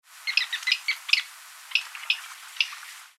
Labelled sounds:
Juan Fernandez Tit-Tyrant (Anairetes fernandezianus)
- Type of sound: call
- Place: Robinson Crusoe, Juan Fernandez, Chile
- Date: 2005-11-28